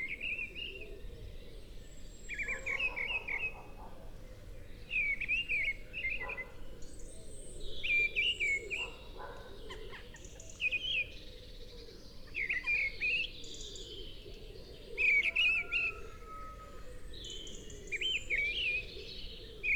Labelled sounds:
Mistle Thrush (Turdus viscivorus)
- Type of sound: song